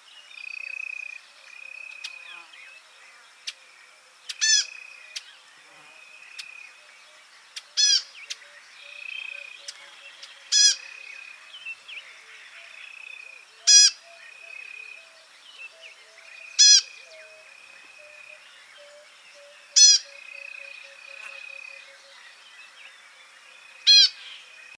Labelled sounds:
Grey-backed Camaroptera (Camaroptera brevicaudata)
- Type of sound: call